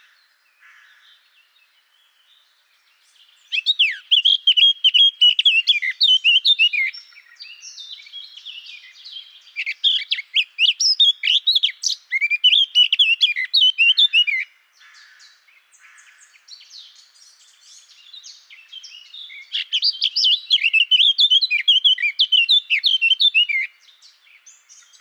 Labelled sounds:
Eurasian Blackcap (Sylvia atricapilla)